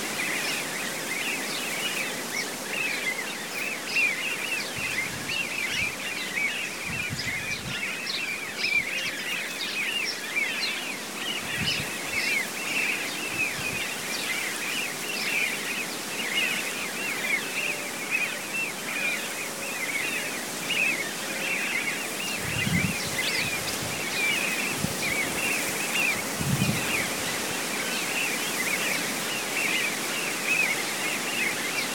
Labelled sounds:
Grey Hypocolius (Hypocolius ampelinus)
- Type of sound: call